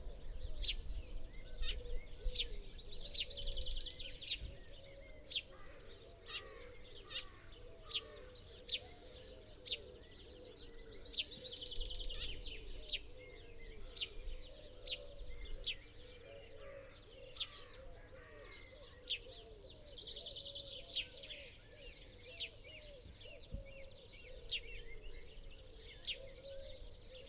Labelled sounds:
Eurasian Tree Sparrow (Passer montanus)
- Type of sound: call